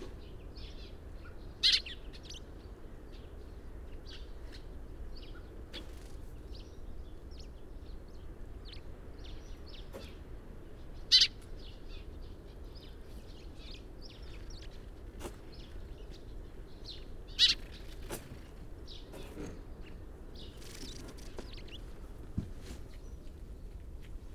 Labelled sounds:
Eurasian Tree Sparrow (Passer montanus)